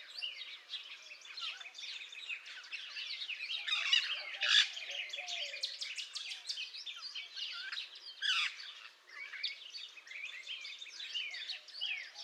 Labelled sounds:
White-fronted Amazon (Amazona albifrons)
- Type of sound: call